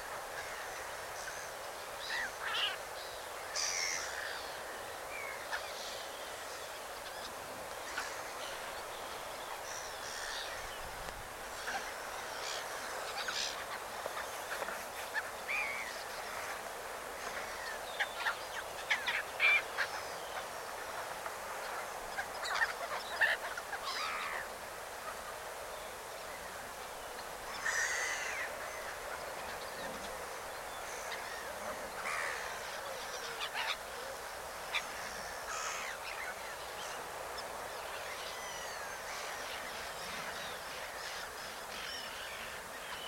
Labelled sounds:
Black-headed Gull (Chroicocephalus ridibundus)